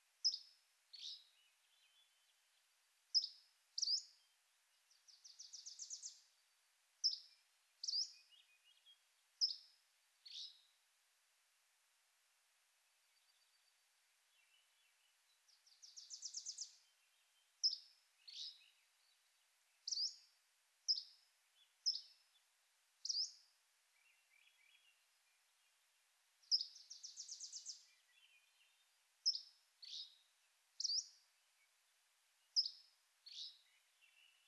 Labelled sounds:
American Dusky Flycatcher (Empidonax oberholseri)
- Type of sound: song